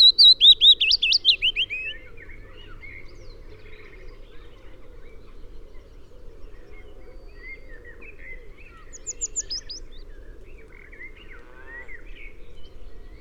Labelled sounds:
Willow Warbler (Phylloscopus trochilus)
- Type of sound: song